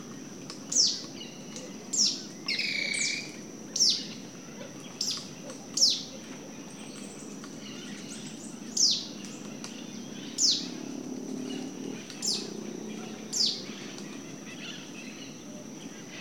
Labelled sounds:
Black-throated Antbird (Myrmophylax atrothorax)
- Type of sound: call
- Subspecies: melanura
- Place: Hamburgo, Riberalta, Beni, Bolivia
- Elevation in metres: 130
- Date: 2018-07-22 08:00